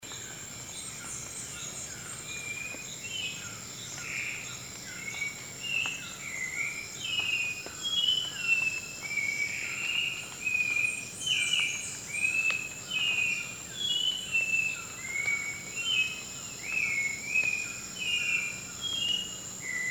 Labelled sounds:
Dagua Thrush (Turdus daguae)
- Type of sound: song
- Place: Pichincha: Río Guaycuyacu, Ecuador
- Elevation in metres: 510
- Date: 2015-02-17 18:00
- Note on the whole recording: Orchard in wet forest